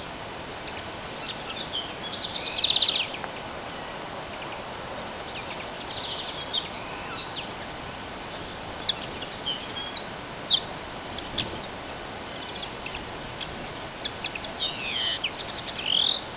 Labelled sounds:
Common Linnet (Linaria cannabina)
- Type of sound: song